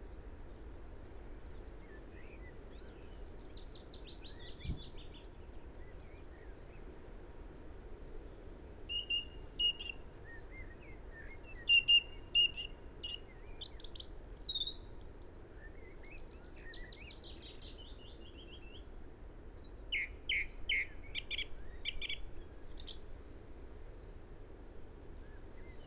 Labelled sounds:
Song Thrush (Turdus philomelos)
- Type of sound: song